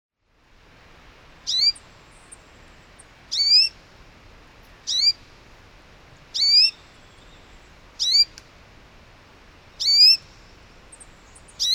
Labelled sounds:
Pink-browed Rosefinch (Carpodacus rodochroa)
- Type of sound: call
- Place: Lidder Valley, left bank upstream from Lidderwat, Jammu and Kashmir, India
- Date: 2019-06-23 7:47